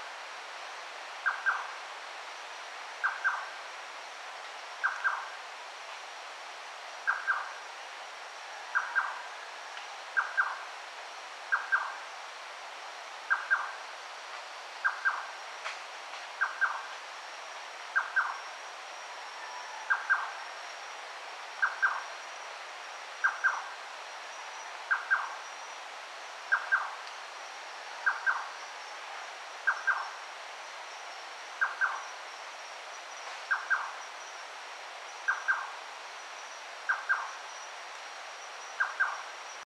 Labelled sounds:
Philippine Nightjar (Caprimulgus manillensis)
- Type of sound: song